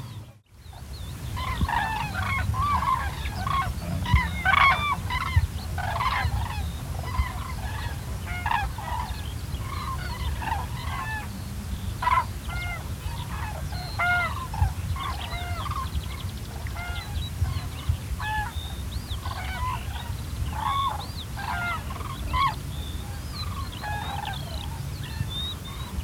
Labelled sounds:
Common Crane (Grus grus)
- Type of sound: call